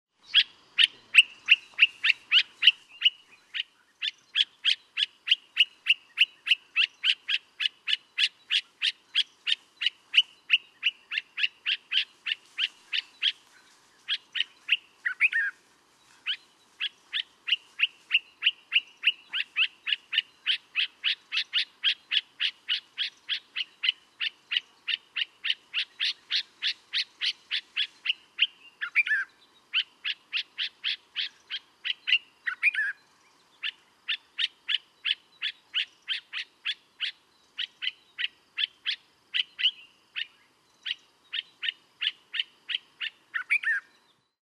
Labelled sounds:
Dark-capped Bulbul (Pycnonotus tricolor)
- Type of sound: call
- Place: False Bay area, Kwazulu-Natal, South Africa
- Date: 2014-11-02 17:00